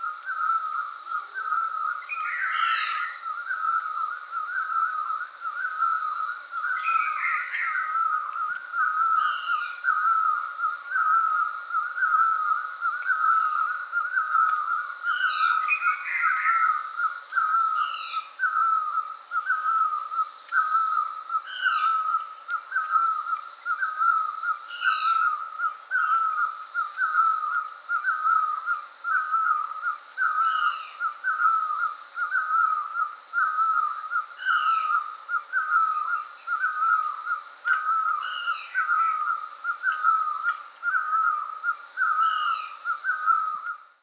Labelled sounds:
Great Barbet (Psilopogon virens)